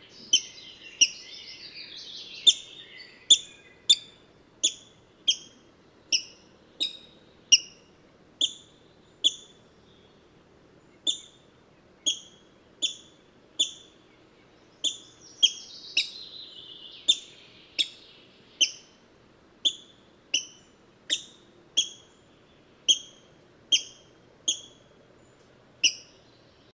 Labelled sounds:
Water Rail (Rallus aquaticus)
- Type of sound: Territorial call